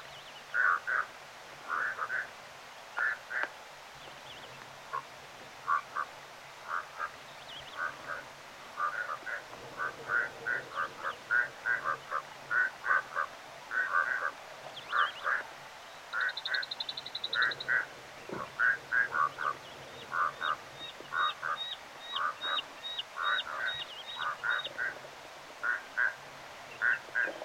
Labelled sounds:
Karoo Korhaan (Eupodotis vigorsii)
- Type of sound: song